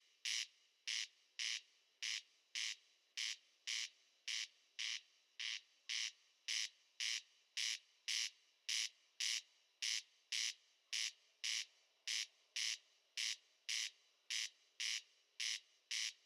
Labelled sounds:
Corn Crake (Crex crex)
- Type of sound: song
- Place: Hjälstaviken, Husby-Sjutolft, Uppland, Sweden
- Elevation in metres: 0
- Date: 2021-06-09 00:30